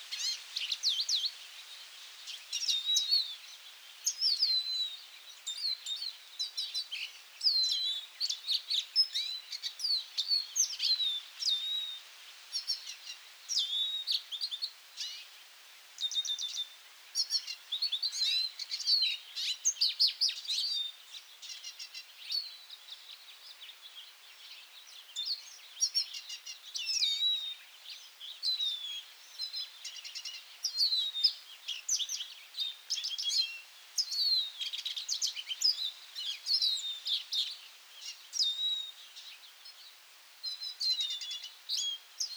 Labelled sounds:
Lesser Goldfinch (Spinus psaltria)
- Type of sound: song